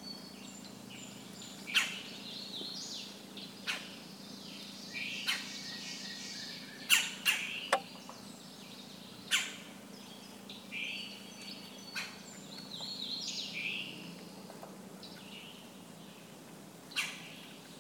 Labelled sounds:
Red-bellied Woodpecker (Melanerpes carolinus)
- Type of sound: song